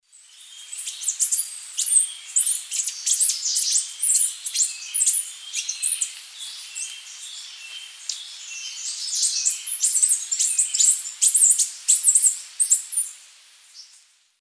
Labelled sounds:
Lacrimose Mountain Tanager (Anisognathus lacrymosus)
- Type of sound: song
- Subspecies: palpebrosus
- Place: Napo: upper Cordillera de los Huacamayos, Ecuador
- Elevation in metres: 2250